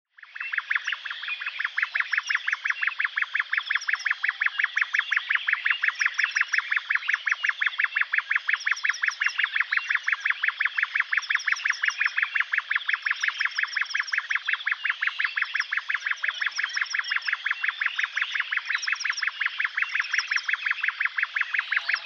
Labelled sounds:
Slender-tailed Nightjar (Caprimulgus clarus)
- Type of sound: song
- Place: Kilimanjaro Golf and Wildlife Estate, Usa River, Arusha, Tanzania
- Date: 2019-10-29 05:15